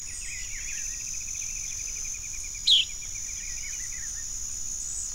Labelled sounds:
Southern Yellowthroat (Geothlypis velata)
- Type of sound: call
- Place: Sao Francisco do Conde, Bahia, Brazil
- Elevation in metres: 0
- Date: 2004-02-07 06:30
- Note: ID certainty 100%. (Archiv. tape 309 side A track 28 seq. A)